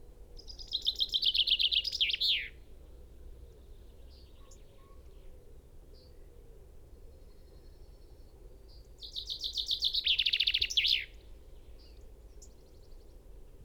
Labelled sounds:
Common Chaffinch (Fringilla coelebs)
- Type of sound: song